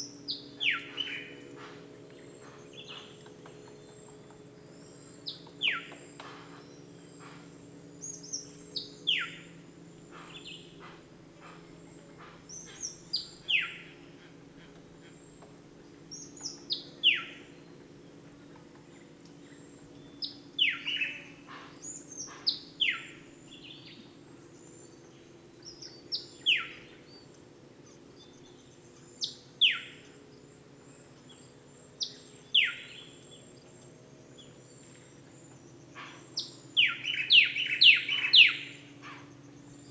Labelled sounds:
Buff-breasted Wren (Cantorchilus leucotis)
- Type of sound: song